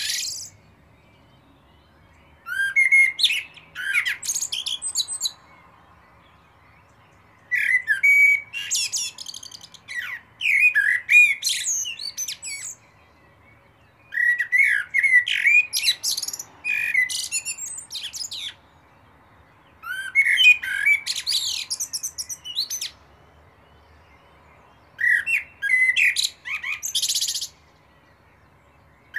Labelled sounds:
Common Blackbird (Turdus merula)
- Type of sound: song